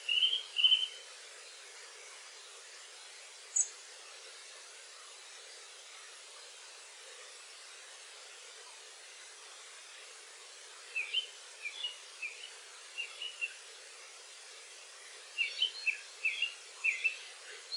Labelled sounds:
Song Thrush (Turdus philomelos)
- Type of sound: song